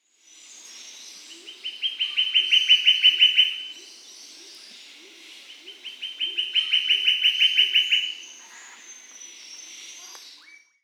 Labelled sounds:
White-throated Treecreeper (Cormobates leucophaea)
- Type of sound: song
- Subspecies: minor
- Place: Tully Falls National Park, Queensland, Australia
- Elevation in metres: 900
- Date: 2020-01-21 09:00